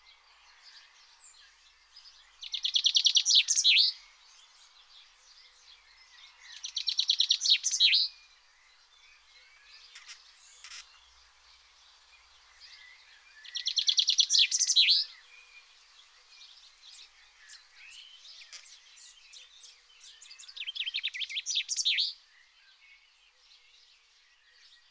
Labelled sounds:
Common Chaffinch (Fringilla coelebs)
- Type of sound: song